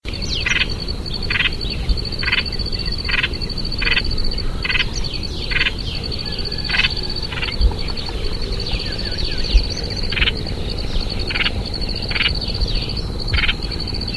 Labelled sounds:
Light-vented Bulbul (Pycnonotus sinensis)
- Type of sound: call
- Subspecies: sinensis
- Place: Hunan province Yueyang Dong Ting Lake, China
- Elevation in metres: 30
- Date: 2010-06-13